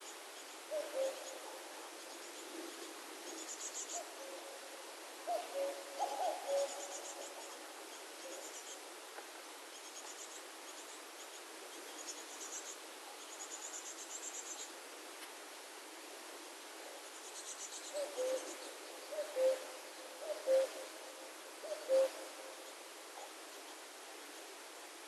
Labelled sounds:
Common Cuckoo (Cuculus canorus)
- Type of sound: song
- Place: East of awo-Senioren Haunstetten - near Augsburg, Germany
- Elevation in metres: 500
- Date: 2015-06-14 08:00
- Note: in mixed forest --- sound was trapped